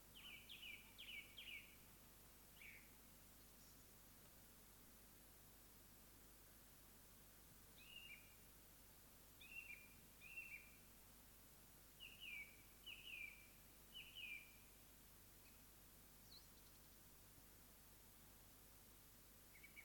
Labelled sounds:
Song Thrush (Turdus philomelos)
- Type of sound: song